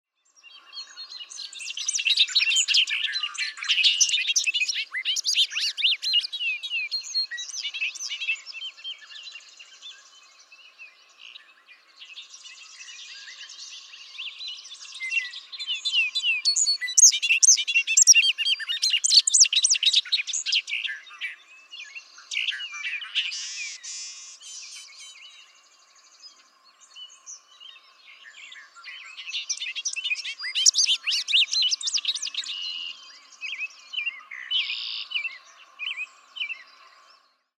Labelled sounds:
Bobolink (Dolichonyx oryzivorus)
- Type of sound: song
- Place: Hamilton, Essex County, Massachusetts, United States
- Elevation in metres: 40
- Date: 2018-05-21 17:00